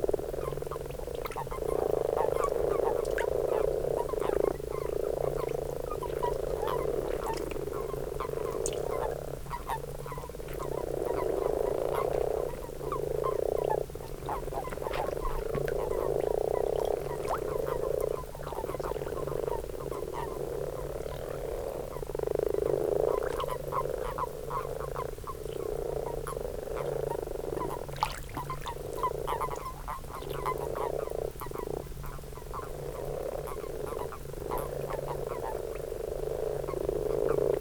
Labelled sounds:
Common Frog (Rana temporaria)
- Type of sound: advertisement call